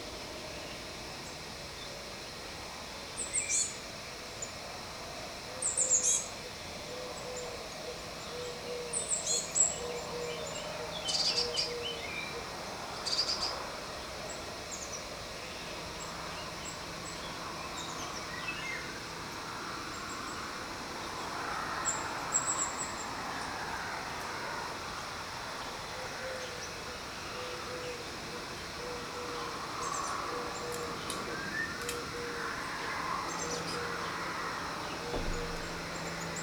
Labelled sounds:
Eurasian Blue Tit (Cyanistes caeruleus)
- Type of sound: call